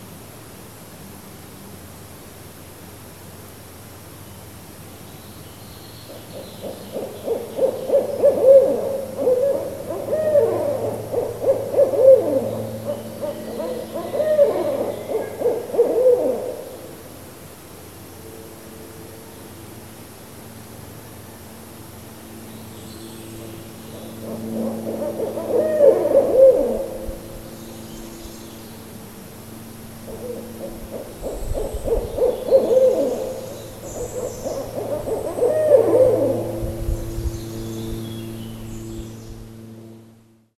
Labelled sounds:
Barred Owl (Strix varia)
- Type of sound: call